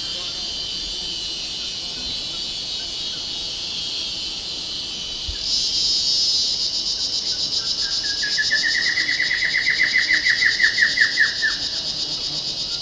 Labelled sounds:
Buff-throated Woodcreeper (Xiphorhynchus guttatus)
- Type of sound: song